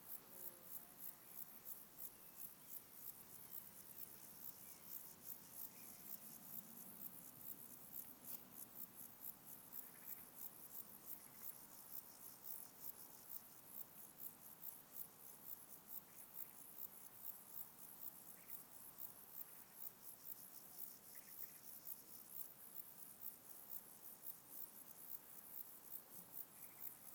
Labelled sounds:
Basque Bush-cricket (Zeuneriana abbreviata)
- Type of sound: calling song